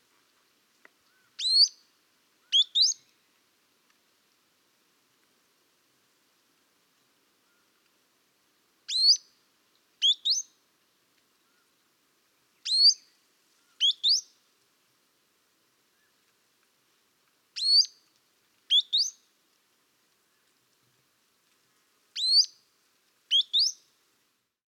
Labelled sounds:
Ochre-cheeked Spinetail (Synallaxis scutata)
- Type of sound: song